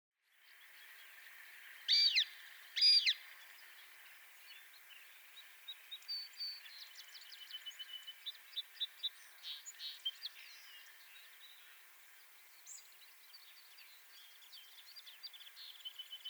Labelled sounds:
Northern Harrier (Circus hudsonius)
- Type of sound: call
- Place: west end of Monument Rd, Tijuana River Valley, San Diego Co, California, United States
- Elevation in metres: 10
- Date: 2012-03-11 12:13